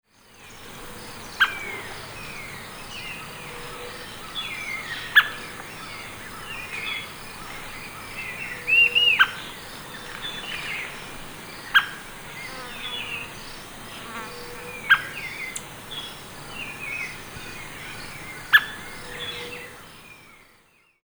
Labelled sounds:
White-tailed Cotinga (Xipholena lamellipennis)
- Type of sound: chamado
- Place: Trilha Mata da Lagoa - Carajás, Parauapebas-PA, Pará, Brazil
- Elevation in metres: 680
- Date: 2017-05-14 08:45
- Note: remarks:2 indivíduos visualizados; habitat:Amazônia - Centro Xingu; recorder:Sony PCM-M10; microphone:Sennheiser ME-066; volume setting:7.; weather:Ensolarado